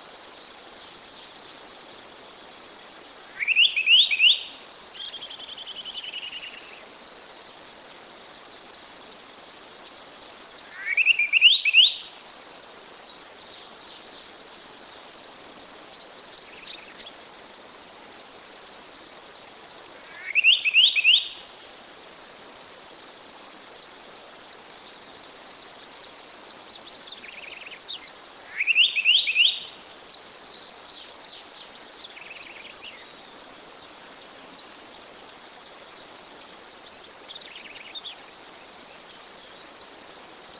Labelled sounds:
Helmeted Manakin (Antilophia galeata)
- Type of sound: song